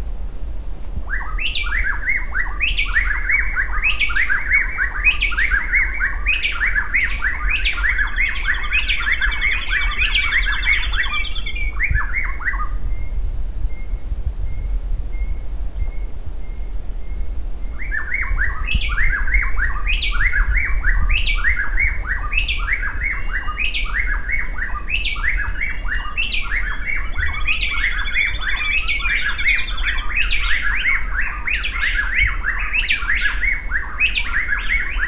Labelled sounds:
Plain-tailed Wren (Pheugopedius euophrys)
- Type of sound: song